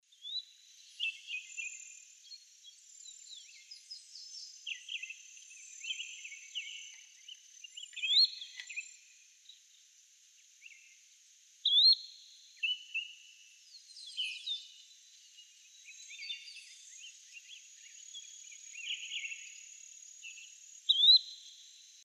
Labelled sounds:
Yellow-bellied Flycatcher (Empidonax flaviventris)
- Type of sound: call
- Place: Campamento El Triunfo, Chiapas, Mexico
- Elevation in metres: 1900
- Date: 2015-03-23 08:25